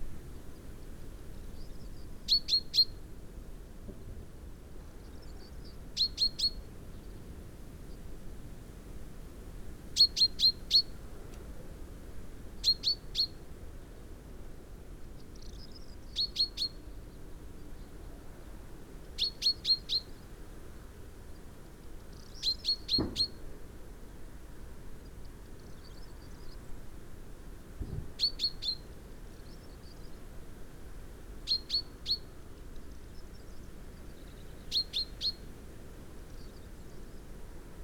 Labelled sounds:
Common Chaffinch (Fringilla coelebs)
- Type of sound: call